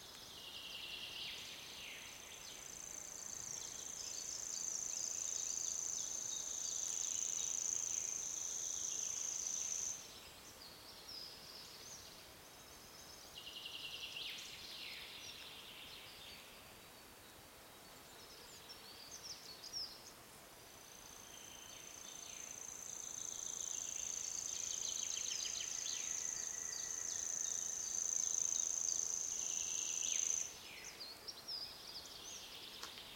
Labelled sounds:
Common Grasshopper Warbler (Locustella naevia)
- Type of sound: song